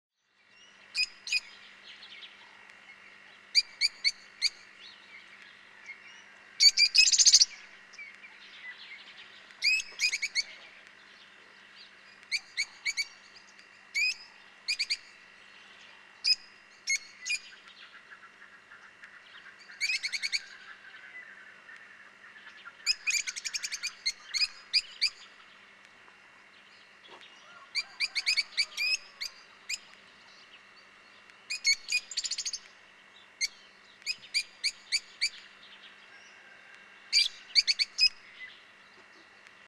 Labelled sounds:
Rosy-faced Lovebird (Agapornis roseicollis)